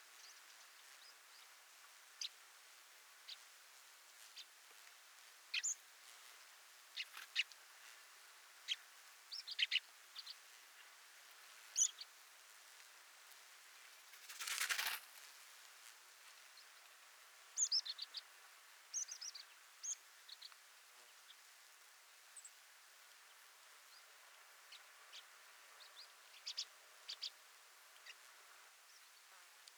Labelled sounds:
European Rock Pipit (Anthus petrosus)